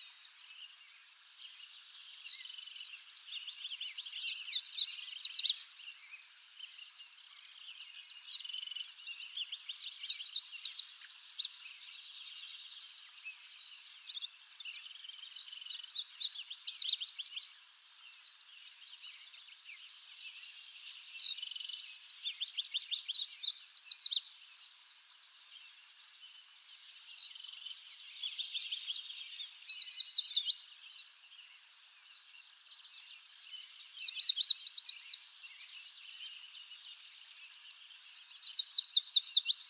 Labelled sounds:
American Yellow Warbler (Setophaga aestiva)
- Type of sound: dawn song